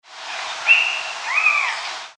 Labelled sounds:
Squirrel Cuckoo (Piaya cayana)
- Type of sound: call
- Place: San Rafael, Isla Yacireta, Paraguay
- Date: 2001-08-25